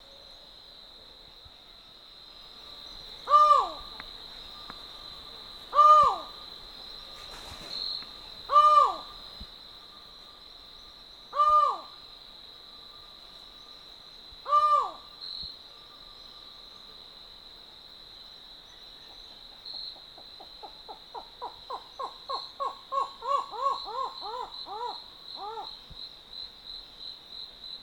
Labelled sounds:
Laughing Falcon (Herpetotheres cachinnans)
- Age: adult
- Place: Rivera, Huila, Colombia
- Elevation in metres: 1500
- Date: 2019-12-16 06:00
- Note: Canto muy temprano en las montañas de Rivera, Huila, Colombia